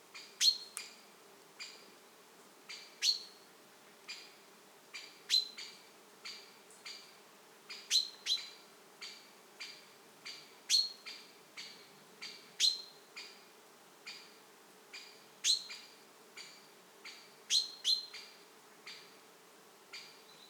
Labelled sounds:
Common Chaffinch (Fringilla coelebs)
- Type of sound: call